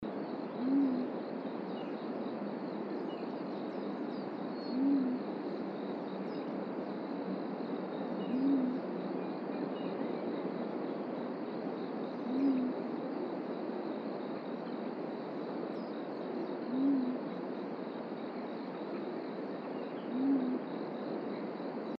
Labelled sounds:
Yellow-breasted Fruit Dove (Ptilinopus occipitalis)
- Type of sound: song
- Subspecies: incognitus
- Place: New Bataan, Compostela Valley, Davao Region, Philippines
- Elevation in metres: 1100
- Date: 2020-02-15 06:57
- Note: Thanks to Rob Hutchinson for confirming the ID